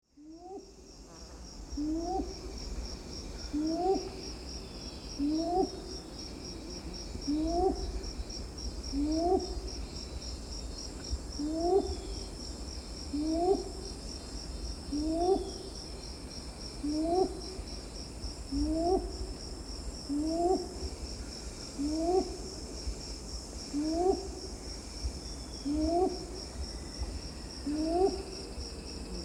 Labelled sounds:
Red-billed Ground Cuckoo (Neomorphus pucheranii)
- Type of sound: song
- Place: Sabalillo, Loreto, Peru
- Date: 2006-08-30 11:00